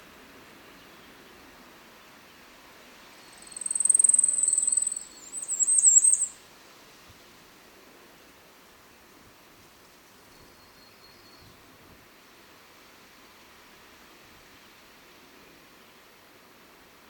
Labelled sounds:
Bay-breasted Warbler (Setophaga castanea)
- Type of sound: song
- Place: along Turbine Access Road, Dixville, Coos County, New Hampshire, United States
- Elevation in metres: 440
- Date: 2021-06-17 05:00